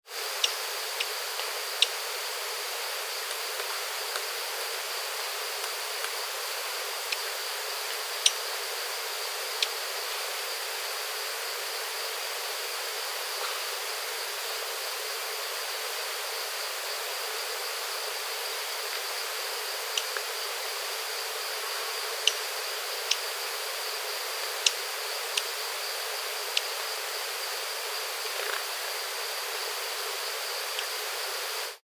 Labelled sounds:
White-browed Piculet (Sasia ochracea)
- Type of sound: call
- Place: Paya Wa south transect, Alaungdaw Kathapa National Park, Myanmar
- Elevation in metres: 510
- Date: 2006-09-08 11:11